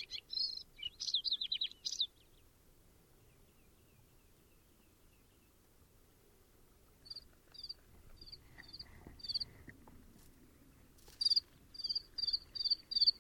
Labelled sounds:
Bluethroat (Luscinia svecica)
- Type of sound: song